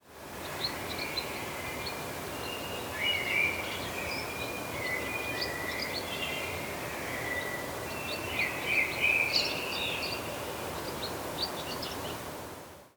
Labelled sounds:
Barn Swallow (Hirundo rustica)
- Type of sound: flight call
- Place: Urbanização Mato Santo Espírito, Tavira, Faro, Portugal
- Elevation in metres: 30
- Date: 2021-02-16 06:13